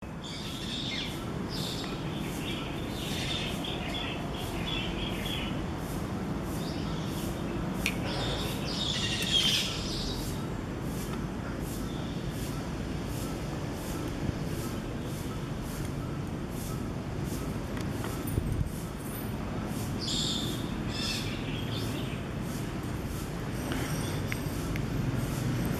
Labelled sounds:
Senegal Parrot (Poicephalus senegalus)
- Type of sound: song
- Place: SIM, Burkina Faso
- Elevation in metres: 300
- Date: 2018-11-06 06:30